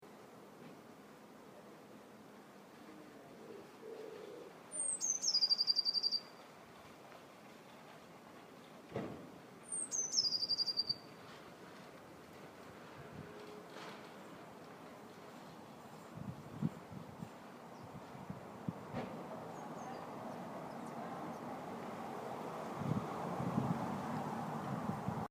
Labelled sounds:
Eurasian Blue Tit (Cyanistes caeruleus)
- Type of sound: song
- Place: Utrecht, Utrecht, Utrecht, Netherlands
- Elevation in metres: 3
- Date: 2016-04-23 15:01
- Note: The bird was sitting on the lower branches of a tree (at about 4 meters height), in a public garden near the city centre of Utrecht. It was singing in a sunny interval during a cold day of changeable weather, with hail and rain. No modifications were made to the recording. XC314014 was made at the exact same location a few hours later